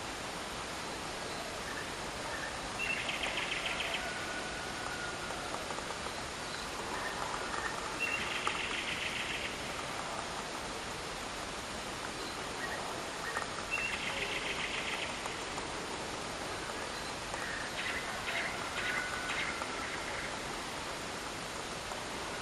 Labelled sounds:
Thrush Nightingale (Luscinia luscinia)
- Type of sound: song